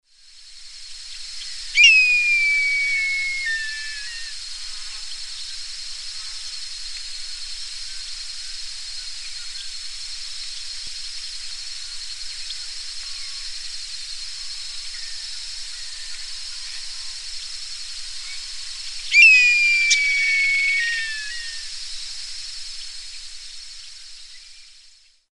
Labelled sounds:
Savanna Hawk (Buteogallus meridionalis)
- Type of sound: song
- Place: San Javier, Santa Fe, Argentina
- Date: 2005-11-03